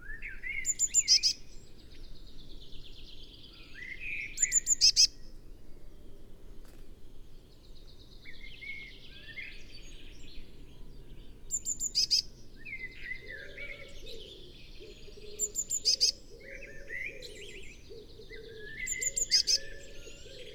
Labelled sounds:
Eurasian Blue Tit (Cyanistes caeruleus)
- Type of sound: call